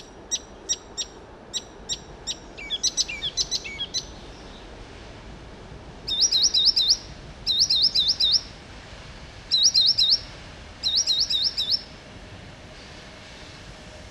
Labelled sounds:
Icterine Warbler (Hippolais icterina)
- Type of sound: song